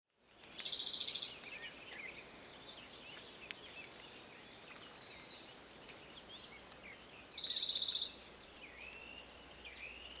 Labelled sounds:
Western Bonelli's Warbler (Phylloscopus bonelli)
- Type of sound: song
- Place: Espéraza, Aude, Occitanie, France
- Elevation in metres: 360
- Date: 2023-06-08 08:20
- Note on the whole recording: High-pass filtered. r05 +stereo clippy em272